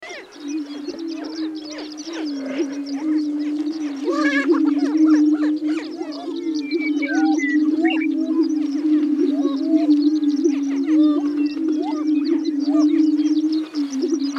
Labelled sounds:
Greater Prairie Chicken (Tympanuchus cupido)
- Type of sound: call
- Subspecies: pinnatus
- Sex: male
- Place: Wray, Yuma Co., Colorado, United States
- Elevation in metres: 1100
- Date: 2015-04-18 05:39